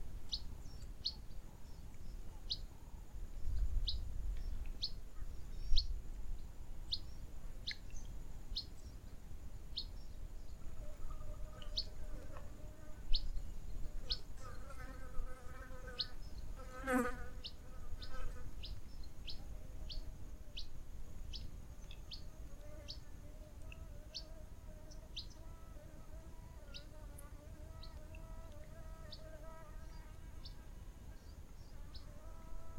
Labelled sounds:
Green-winged Pytilia (Pytilia melba)
- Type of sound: call
- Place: Brindavan River Camp, Zambezi River, Zambia
- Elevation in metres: 360
- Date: 2015-07-15 10:00